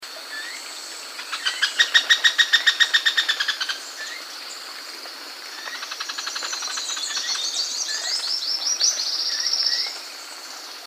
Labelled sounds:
Buff-browed Foliage-gleaner (Syndactyla rufosuperciliata)
- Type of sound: song
- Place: La Cumbre, Villa Rica, Pasco, Peru
- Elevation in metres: 2200
- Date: 2009-11-22 06:50